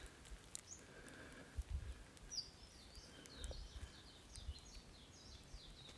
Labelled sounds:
Akikiki (Oreomystis bairdi)
- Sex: female
- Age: adult
- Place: Kauai County, Hawaii, United States
- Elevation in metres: 4000
- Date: 2023-05-22 09:30